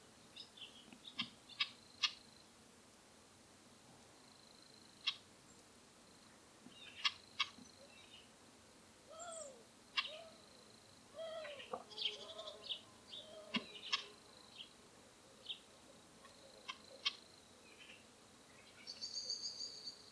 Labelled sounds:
Red-backed Shrike (Lanius collurio)
- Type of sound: call
- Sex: female
- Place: Arrondissement d'Ussel (near Saint-Merd-de-Lapleau), Corrèze, Nouvelle-Aquitaine, France
- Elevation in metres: 600
- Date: 2021-07-25 17:30